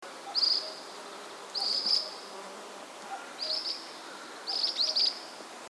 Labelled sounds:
Ashy Minivet (Pericrocotus divaricatus)
- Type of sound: call
- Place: Vaninskiy rayon, Khabarovsk Krai, Russian Federation
- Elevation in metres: 50
- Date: 2013-06-15 11:30